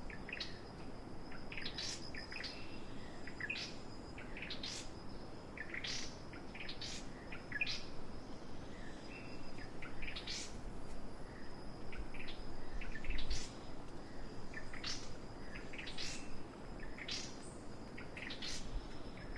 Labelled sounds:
Grey-breasted Wood Wren (Henicorhina leucophrys)
- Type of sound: call